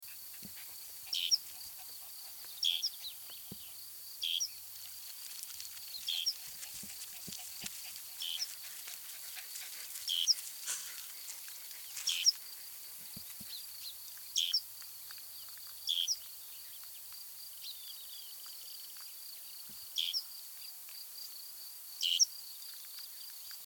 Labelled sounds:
Iberian Grey Shrike (Lanius meridionalis)
- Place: Sierra de Béjar (near La Calzada de Béjar), Salamanca, Castilla y León, Spain
- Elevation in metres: 800
- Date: 2022-04-24 19:30